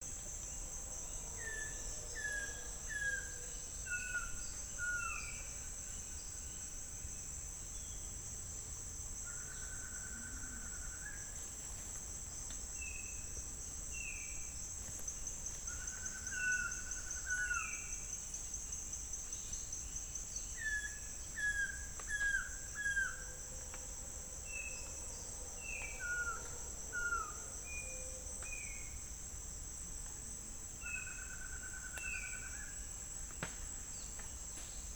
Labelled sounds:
Black-throated Trogon (Trogon rufus)
- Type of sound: song
- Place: Pipeline Road, Soberania National Park, Panama
- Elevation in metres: 70
- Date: 2017-04-05 07:37